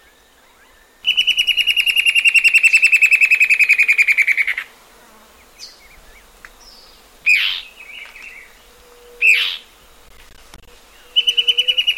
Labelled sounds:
White-browed Antbird (Myrmoborus leucophrys)
- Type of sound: song